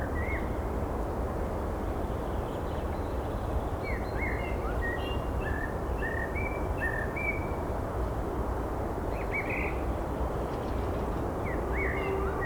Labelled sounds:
Song Thrush (Turdus philomelos)
- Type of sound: song